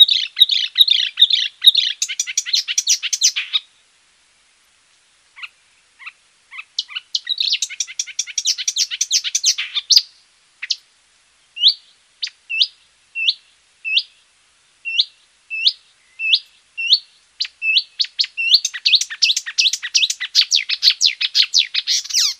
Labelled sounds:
Marsh Warbler (Acrocephalus palustris)
- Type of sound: song